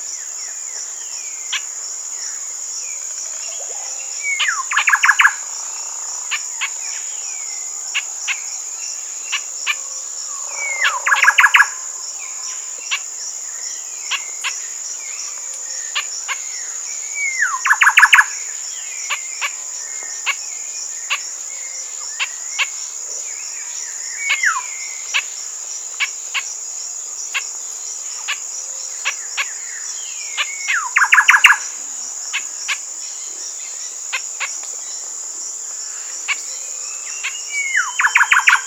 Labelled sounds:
Cabanis's Spinetail (Synallaxis cabanisi)
- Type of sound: song?